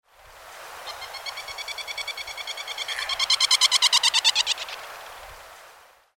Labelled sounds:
Herald Petrel (Pterodroma heraldica)
- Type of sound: call
- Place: Motu, Isla de Pascua-Easter Island, Chile
- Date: 2003-03-04